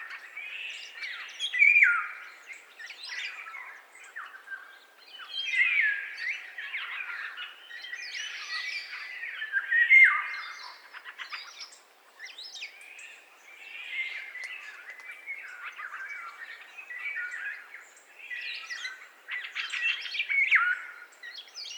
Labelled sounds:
Eurasian Golden Oriole (Oriolus oriolus)